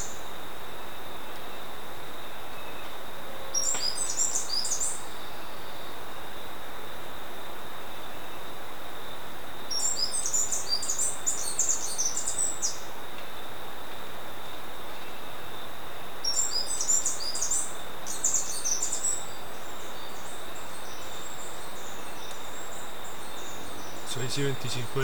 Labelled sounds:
Andean Emerald (Uranomitra franciae)
- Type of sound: song